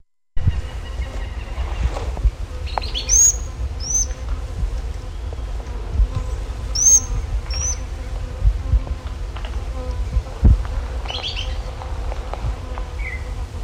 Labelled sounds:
Ecuadorian Piculet (Picumnus sclateri)
- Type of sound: song, song response to playback
- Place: Quebrada Limon, Lambayeque, Peru
- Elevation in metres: 425
- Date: 2007-10-02